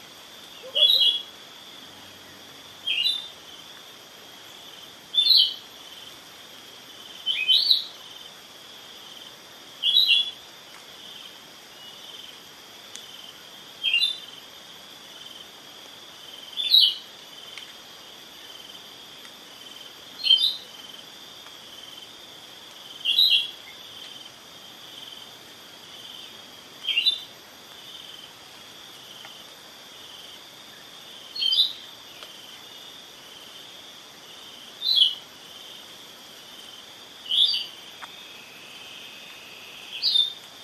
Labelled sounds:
Andean Solitaire (Myadestes ralloides)
- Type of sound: song